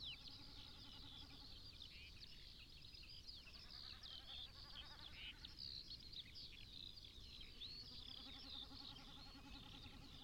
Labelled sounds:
Common Snipe (Gallinago gallinago)